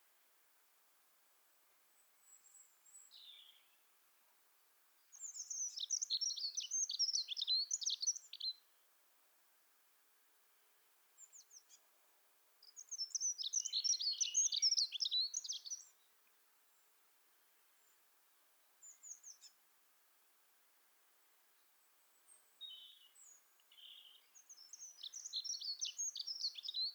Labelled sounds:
Dunnock (Prunella modularis)
- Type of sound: song